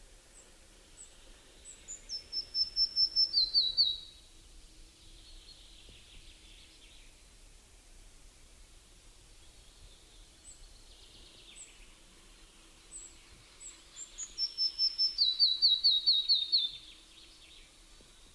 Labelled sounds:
Red-breasted Flycatcher (Ficedula parva)
- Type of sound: song